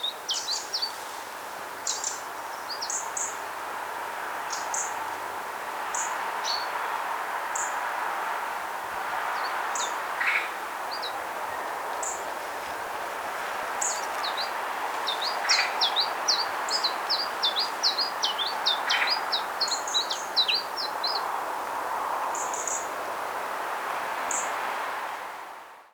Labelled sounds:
Common Chiffchaff (Phylloscopus collybita)
- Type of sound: song